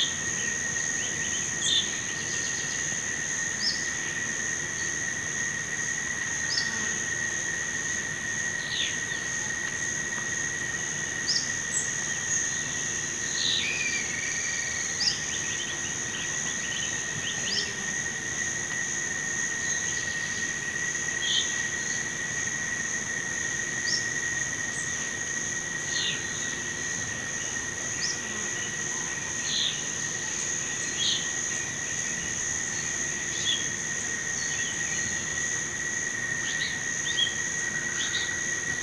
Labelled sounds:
Buff-throated Saltator (Saltator maximus)
- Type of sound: call, song
- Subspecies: maximus
- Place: Magdalena: San Lorenzo ridge, Sierra Nevada de Santa Marta, Colombia
- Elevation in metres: 1200
- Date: 2007-02-25 09:05